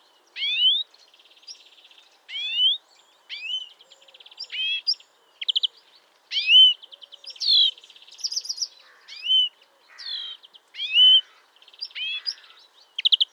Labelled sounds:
European Greenfinch (Chloris chloris)